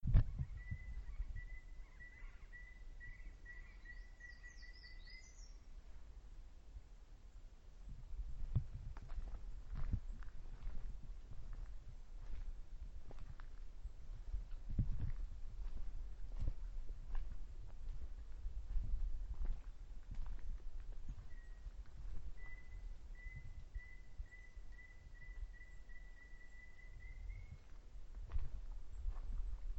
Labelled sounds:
Chestnut-naped Antpitta (Grallaria nuchalis)
- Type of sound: song
- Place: Ventanas-Jardin Antioquia, Colombia
- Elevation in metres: 2900
- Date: 2018-06-28 07:00
- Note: Originally uploaded as unknown. bird sings at 2 sec and again at 24 sec. Recorded at 7 am in late June from the road